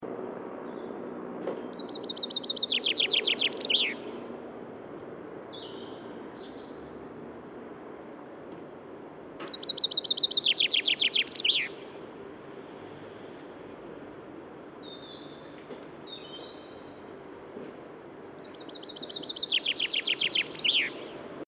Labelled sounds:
Common Chaffinch (Fringilla coelebs)
- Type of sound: song
- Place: London Borough of Southwark (near London), Greater London, England, United Kingdom
- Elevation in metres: 10
- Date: 2016-04-14 07:30